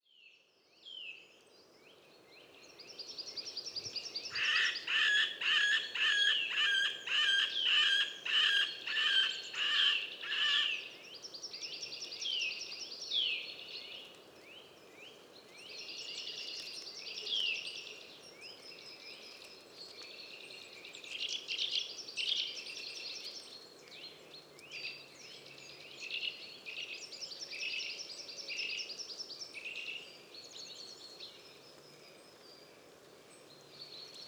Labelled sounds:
Middle Spotted Woodpecker (Dendrocoptes medius)
- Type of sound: call
- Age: adult
- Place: Valle del Liébana, Spain
- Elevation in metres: 850
- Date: 2024-03-13 14:30
- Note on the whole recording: Middle spotted woodpecker,s calls within its breeding territory, a mountain beech forest